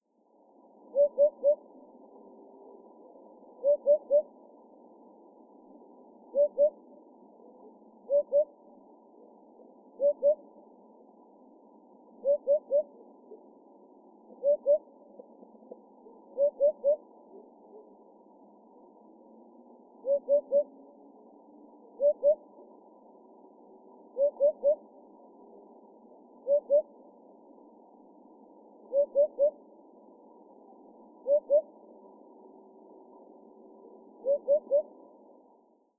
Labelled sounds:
Eurasian Hoopoe (Upupa epops)
- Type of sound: song
- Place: Coria del Río, Sevilla, Andalucía, Spain
- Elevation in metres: 20
- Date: 2016-05-15 09:00
- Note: A bird singing while perching quite high on a tree. In the surrondings there are open and more or less wild areas and the Guadalquivir river is just 200 meters away. This bird is singing using both two and three notes phrases